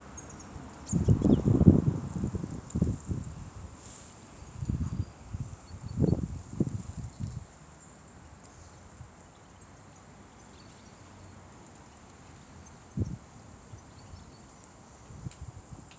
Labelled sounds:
European Goldfinch (Carduelis carduelis)
- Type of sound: call, flight call
- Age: adult
- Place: Gmina Kęty (near Kęty), Powiat oświęcimski, Małopolskie, Poland
- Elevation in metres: 280
- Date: 2023-12-23 13:50
- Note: Flock in urban area. Cold, snowy